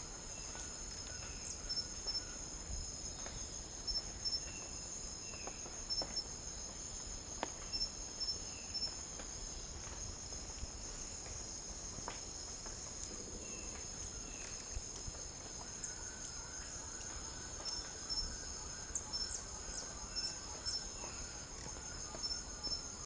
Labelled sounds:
Purple-chested Hummingbird (Polyerata rosenbergi)
- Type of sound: song